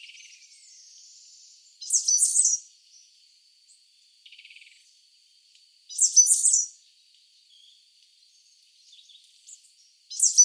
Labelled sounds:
Dull-colored Grassquit (Asemospiza obscura)
- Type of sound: song